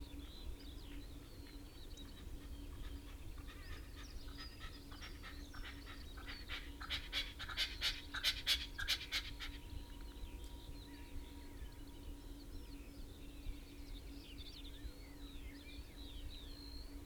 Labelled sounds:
Red-legged Partridge (Alectoris rufa)
- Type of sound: call
- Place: Ryedale District (near Helperthorpe), North Yorkshire, England, United Kingdom
- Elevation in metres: 90
- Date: 2016-05-29 06:37